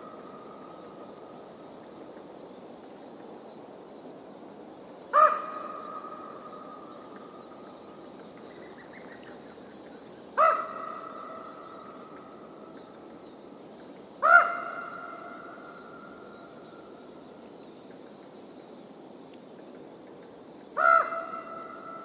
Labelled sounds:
Northern Raven (Corvus corax)